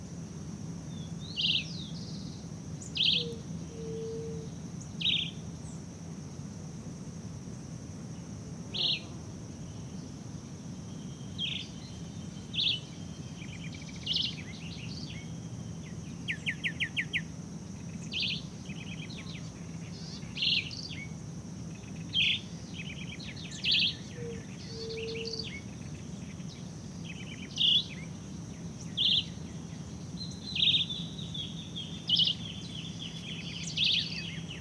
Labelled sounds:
Chivi Vireo (Vireo chivi)
- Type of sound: song
- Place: Victoria, Entre Ríos, Argentina
- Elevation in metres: 10
- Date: 2017-12-07 09:00